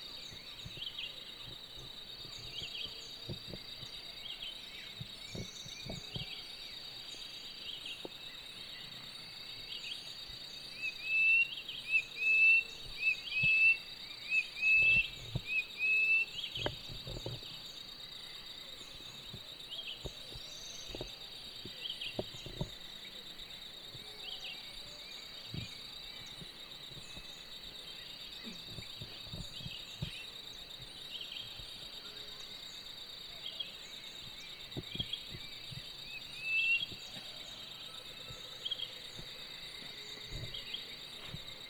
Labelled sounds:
White-bellied Seedeater (Sporophila leucoptera)